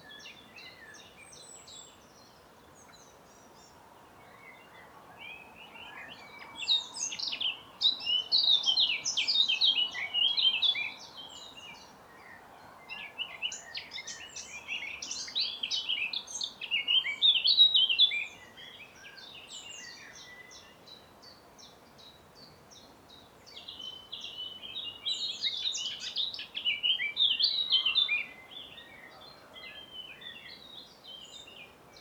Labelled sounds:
Eurasian Blackcap (Sylvia atricapilla)